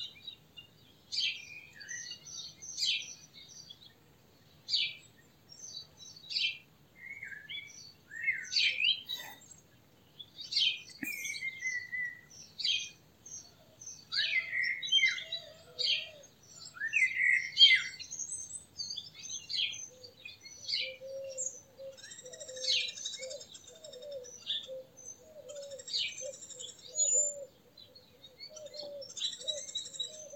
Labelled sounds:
House Sparrow (Passer domesticus)
- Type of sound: call